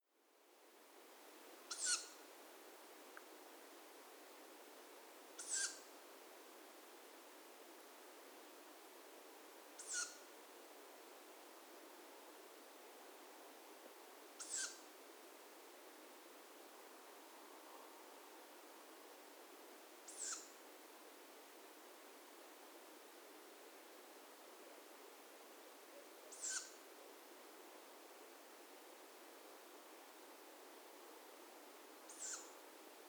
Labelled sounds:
Tawny Owl (Strix aluco)
- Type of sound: begging call
- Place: Gmina Wyry (near Gostyn), Mikołów County, Silesian Voivodeship, Poland
- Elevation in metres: 240
- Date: 2020-06-02 22:50